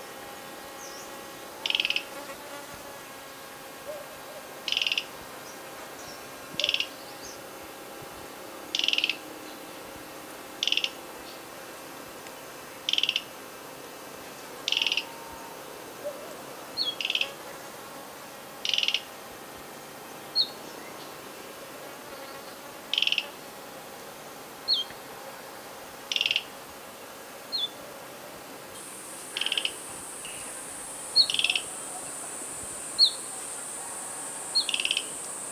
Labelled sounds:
Slaty-backed Flycatcher (Ficedula erithacus)
- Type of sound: call